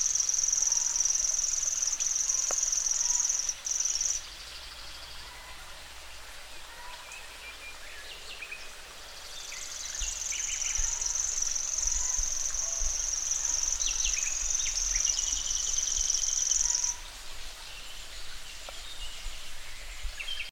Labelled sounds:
Common Grasshopper Warbler (Locustella naevia)
- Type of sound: song